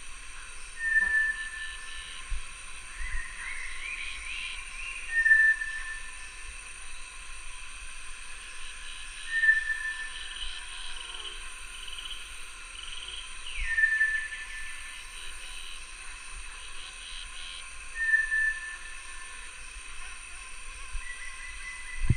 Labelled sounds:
Cinereous Tinamou (Crypturellus cinereus)